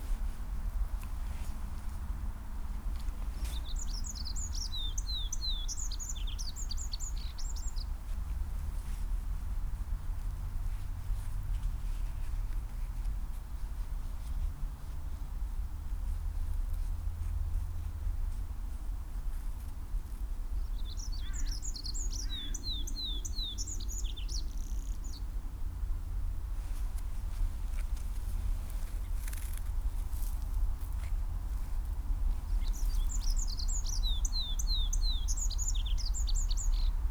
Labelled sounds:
Olive-backed Pipit (Anthus hodgsoni)
- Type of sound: song